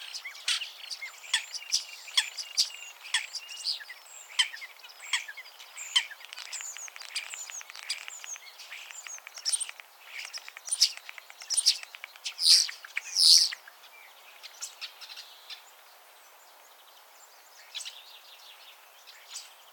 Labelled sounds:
Common Starling (Sturnus vulgaris)